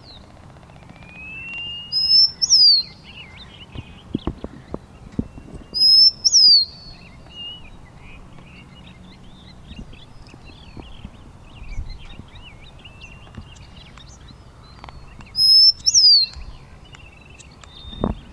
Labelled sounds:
Rufous-naped Lark (Mirafra africana)
- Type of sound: call